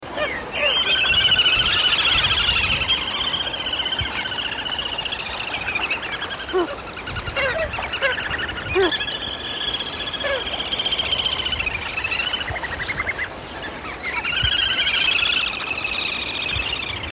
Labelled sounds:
Little Grebe (Tachybaptus ruficollis)
- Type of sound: call
- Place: deHoop Nature Reserve, Western Cape, South Africa
- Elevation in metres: 186
- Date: 2003-09-22